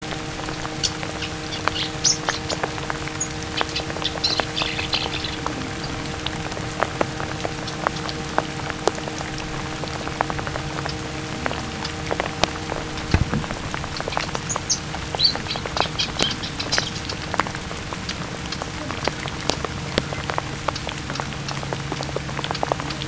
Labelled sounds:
Black-browed Reed Warbler (Acrocephalus bistrigiceps)
- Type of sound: song
- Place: “ Near Cixi” Hangzhou Bay Wetlands Centre, China
- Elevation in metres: 2
- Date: 2010-10-11
- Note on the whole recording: Poor quality